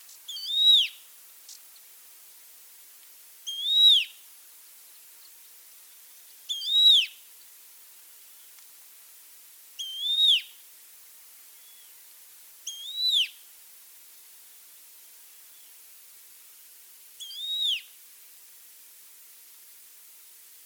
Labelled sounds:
Stripe-backed Antbird (Myrmorchilus strigilatus)
- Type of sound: call